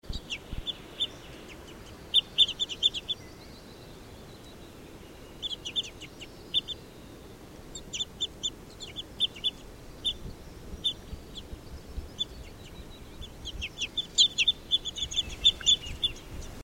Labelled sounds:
Parrot Crossbill (Loxia pytyopsittacus)
- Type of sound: Call
- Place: Storholmskjølen, Norway
- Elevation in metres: 500
- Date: 2011-05-21 06:42